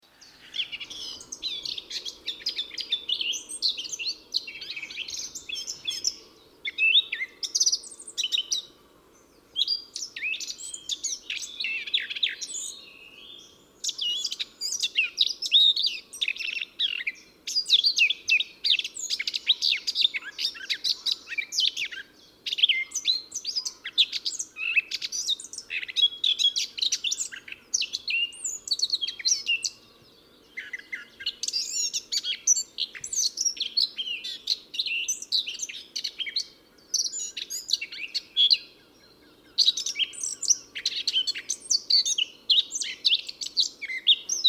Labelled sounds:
Eurasian Blackcap (Sylvia atricapilla)
- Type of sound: song
- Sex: male
- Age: adult
- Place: Stange, Hedmark, Norway
- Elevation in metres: 150
- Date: 2020-05-07 15:20